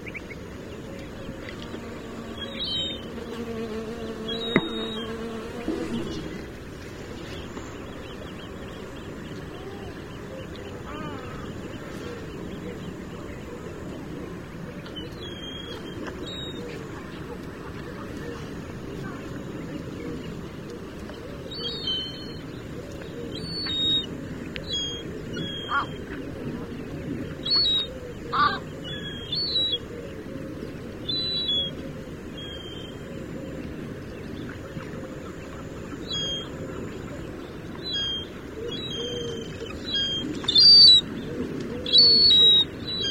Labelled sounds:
Yellow-legged Gull (Larus michahellis)
- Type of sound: call